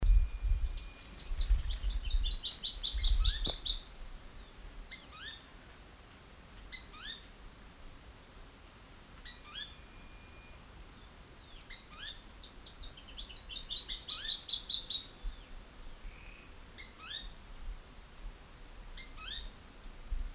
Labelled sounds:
Black-crested Warbler (Myiothlypis nigrocristata)
- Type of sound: call, song
- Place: Cesar, Manaure, Serranía del Perijá, arriba de El Cinco, Colombia
- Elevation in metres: 2400
- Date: 2016-08-09 15:00
- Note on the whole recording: Group of 4 individuals naturally singing and calling while foraging (same than XC331810) This voice was strikingly different from the "regular" voices I know from the 3 Andean ranges in Colombia. This one is quicker so it lacks the slow start cadence you normally get in this species (XC101577), and this one clearly keeps rising to higher frequencies while the "regular" voice I am used to goes up and down again (XC67264)... pretty interesting!